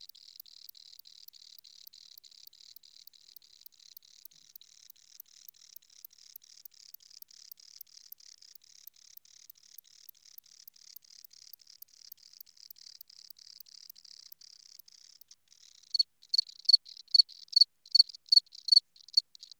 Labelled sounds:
Two-spotted Cricket (Gryllus bimaculatus)
- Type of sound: courtship song